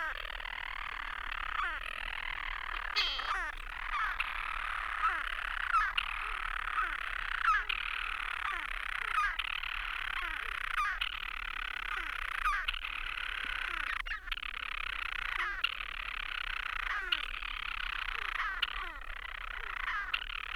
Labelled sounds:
European Storm Petrel (Hydrobates pelagicus)
- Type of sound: song